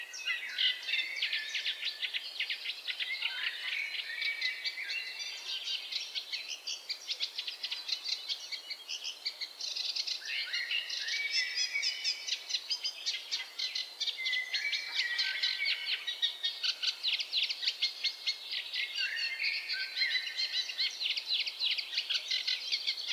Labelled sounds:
Eurasian Reed Warbler (Acrocephalus scirpaceus)
- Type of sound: song
- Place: Noteć Forest, Greater Poland Voivodeship, Poland
- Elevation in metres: 70
- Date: 2022-06-09 07:00
- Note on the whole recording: small lake in the pine forest